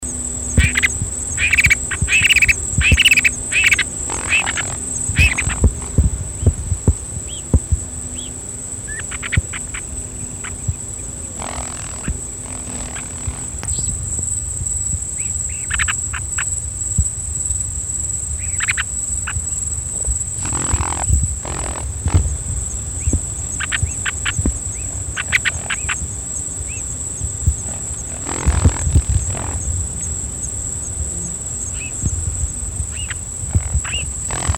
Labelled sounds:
Sharp-tailed Grass Tyrant (Culicivora caudacuta)
- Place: Tapira, Minas Gerais State, Brazil
- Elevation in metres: 950
- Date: 2004-12-15 08:00